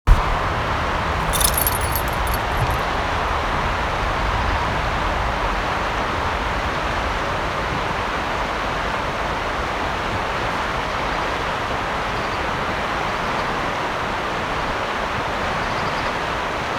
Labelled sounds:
American Dipper (Cinclus mexicanus)
- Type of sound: call, river rapids
- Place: Bruces' Picnic Site, Jasper, Improvement District No. 12, Alberta, Canada
- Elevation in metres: 1600
- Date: 2021-09-09 14:00